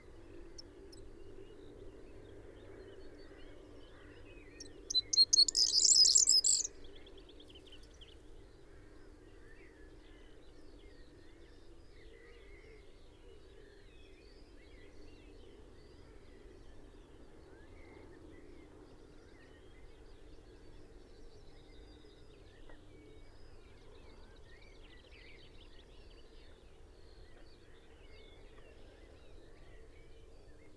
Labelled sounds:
Corn Bunting (Emberiza calandra)
- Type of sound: song